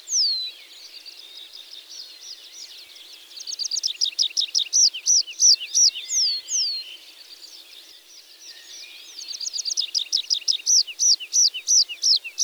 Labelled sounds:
Tree Pipit (Anthus trivialis)
- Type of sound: song